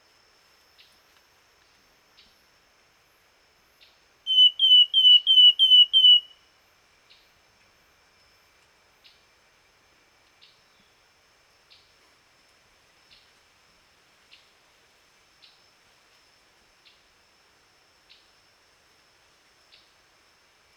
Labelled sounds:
Wing-banded Wren (Microcerculus bambla)
- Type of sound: song